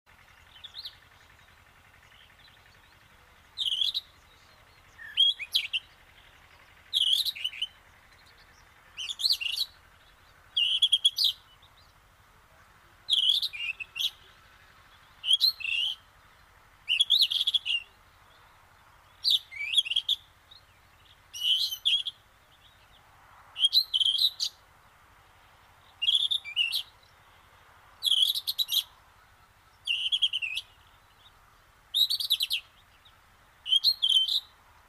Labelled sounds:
Rufous-tailed Scrub Robin (Cercotrichas galactotes)
- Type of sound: song
- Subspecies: galactotes
- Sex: male
- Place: bollullos par del condado, huelva, andalucía, Spain
- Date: 2016-07-03
- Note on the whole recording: Parte 5 de 20. Sesión de canto 5 de un macho residente posado en un nogal. El hábitat consiste en una zona de olivos y viñas en secano